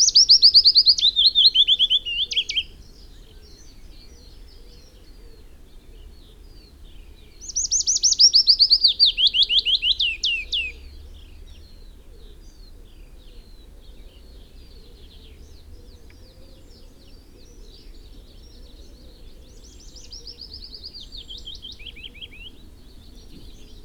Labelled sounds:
Willow Warbler (Phylloscopus trochilus)
- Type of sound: song